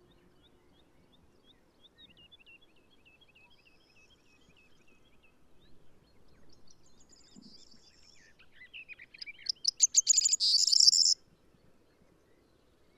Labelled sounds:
Corn Bunting (Emberiza calandra)
- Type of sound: song